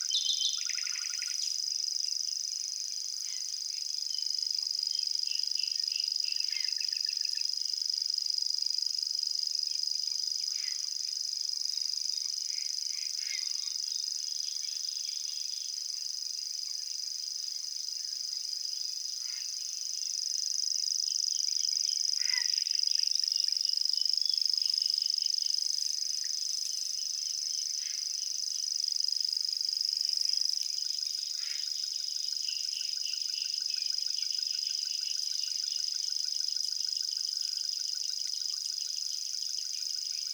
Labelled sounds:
Common Grasshopper Warbler (Locustella naevia)
- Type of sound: song